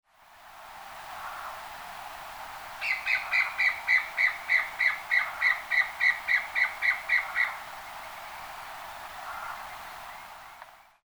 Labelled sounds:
Pale-legged Hornero (Furnarius leucopus)
- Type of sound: song
- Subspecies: assimilis
- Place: Fazenda das Araras, Ruta Transpantaneira, Pocone, Mato Grosso, Brazil
- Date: 1992-02-18
- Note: One bird